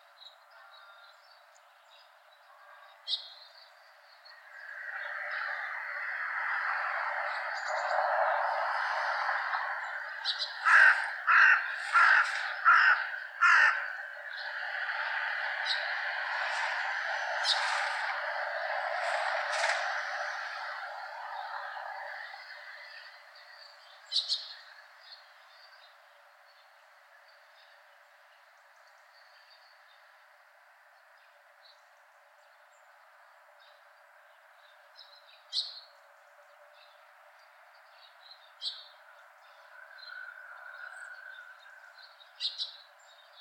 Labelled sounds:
Carrion Crow (Corvus corone)
- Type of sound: call